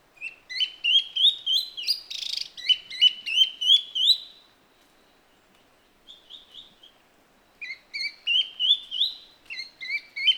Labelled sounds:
Grey-throated Leaftosser (Sclerurus albigularis)